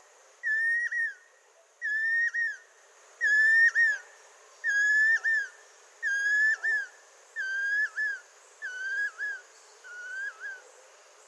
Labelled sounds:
Banded Kingfisher (Lacedo pulchella)
- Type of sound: song
- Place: Khao Yai National Park, Thailand
- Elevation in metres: 700
- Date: 2015-02-12 16:00